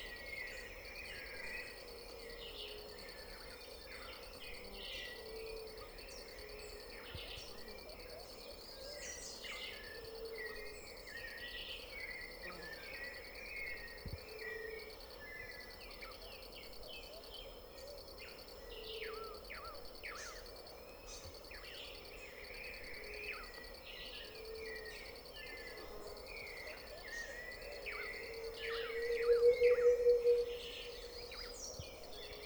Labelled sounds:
Variegated Antpitta (Grallaria varia)
- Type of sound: song